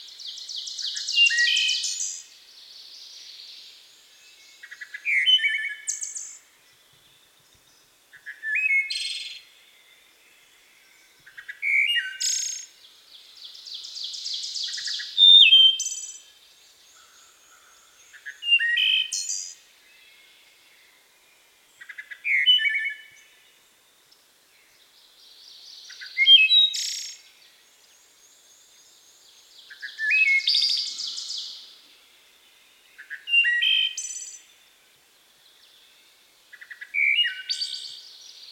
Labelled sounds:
Wood Thrush (Hylocichla mustelina)
- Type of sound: song